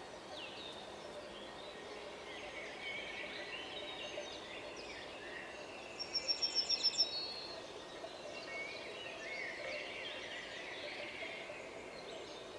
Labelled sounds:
Yellowhammer (Emberiza citrinella)
- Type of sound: song